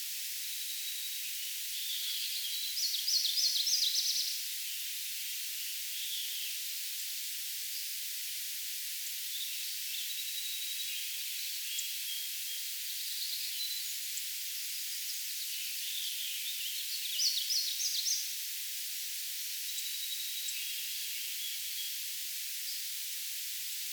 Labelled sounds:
Nashville Warbler (Leiothlypis ruficapilla)
- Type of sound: song